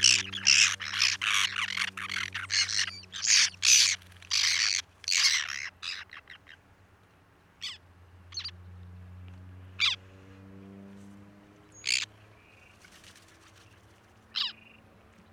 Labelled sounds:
Black Tern (Chlidonias niger)
- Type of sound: call